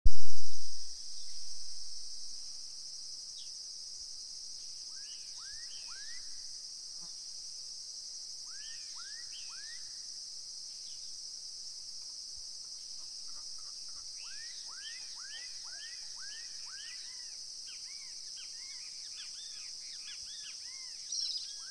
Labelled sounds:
Black-capped Donacobius (Donacobius atricapilla)
- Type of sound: song
- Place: Foz do Iguaçu, Foz do Iguaçu, Paraná, Brazil
- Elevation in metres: 200
- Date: 2021-04-27 16:57